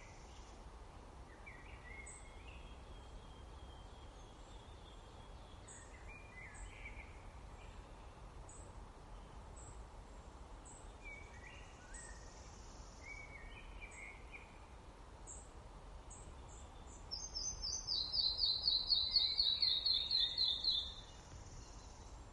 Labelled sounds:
Red-breasted Flycatcher (Ficedula parva)
- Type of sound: song